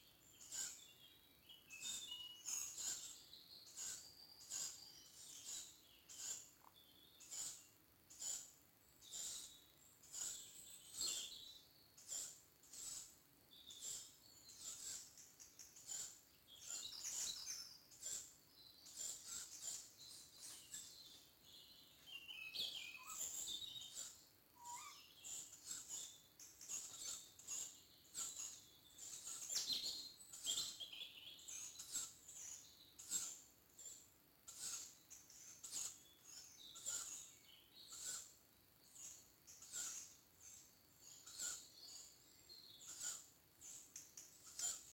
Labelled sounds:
Tawny Owl (Strix aluco)